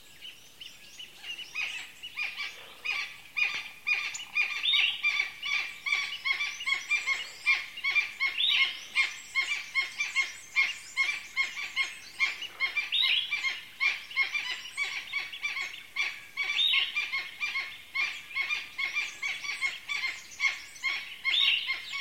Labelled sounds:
Giant Kingfisher (Megaceryle maxima)
- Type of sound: call
- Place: Port Alfred, Western District, Eastern Cape, South Africa
- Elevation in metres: 30
- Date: 2016-05-21 07:00
- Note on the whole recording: Two birds, presumably a pair, heard calling in duet near a small stream in a deep thickly wooded valley in the early morning